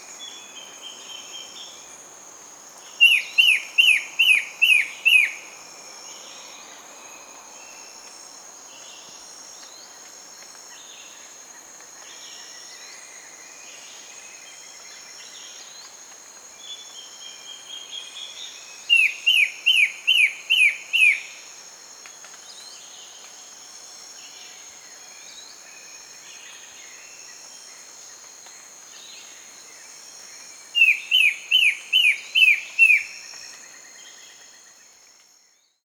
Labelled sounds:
Black-headed Antbird (Percnostola rufifrons)
- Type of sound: song